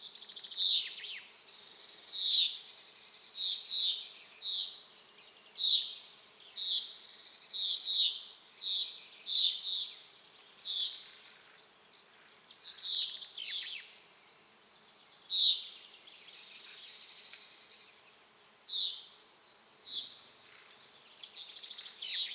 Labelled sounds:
Common Chaffinch (Fringilla coelebs)
- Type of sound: call